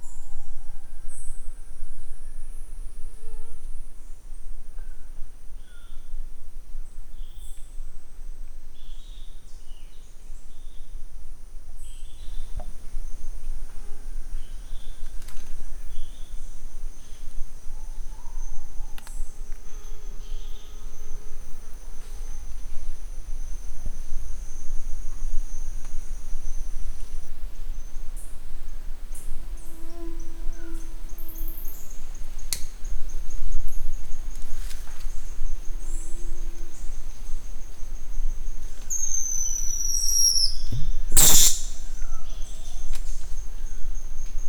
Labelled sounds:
Red-capped Manakin (Ceratopipra mentalis)
- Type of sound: song